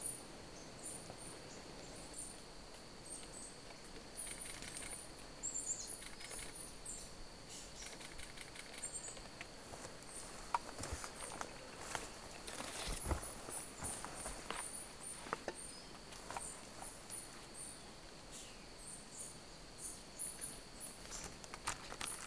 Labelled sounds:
Apo Sunbird (Aethopyga boltoni)
- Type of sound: call